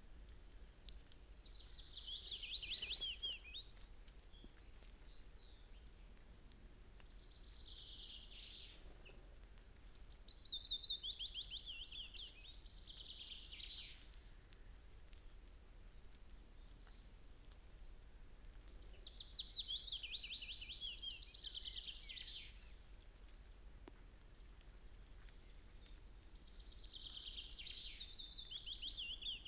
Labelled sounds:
Willow Warbler (Phylloscopus trochilus)
- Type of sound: song